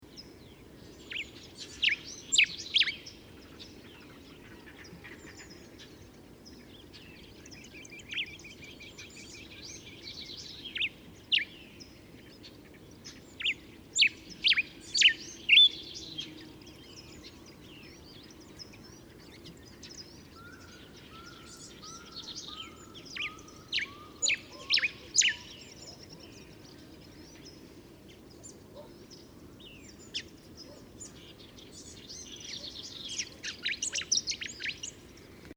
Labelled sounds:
Diuca Finch (Diuca diuca)
- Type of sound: song
- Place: Mahuida, La Reina, Chile
- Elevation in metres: 850
- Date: 2013-12-01 09:00